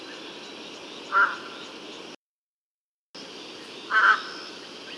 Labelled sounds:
Large-billed Crow (Corvus macrorhynchos)
- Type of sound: call
- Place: Nanheng, Taiwan
- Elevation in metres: 1200
- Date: 2020-06-16 07:30